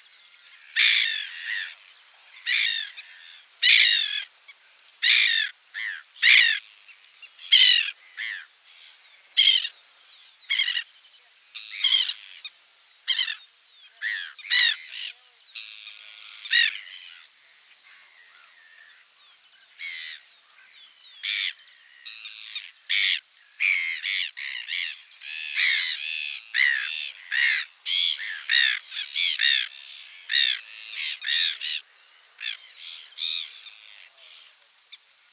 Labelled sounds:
Brown-hooded Gull (Chroicocephalus maculipennis)
- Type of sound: song